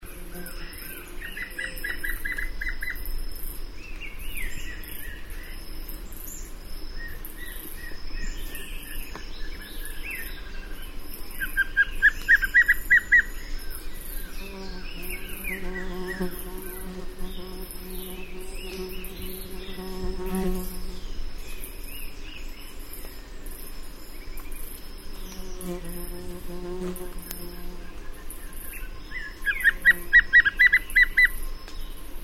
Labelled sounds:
Wing-barred Piprites (Piprites chloris)
- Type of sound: song
- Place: Parque do Zizo, Sao Paulo state, Brazil
- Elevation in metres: 700
- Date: 2006-02-04 07:06
- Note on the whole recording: Secondary forest edge - with mixed flock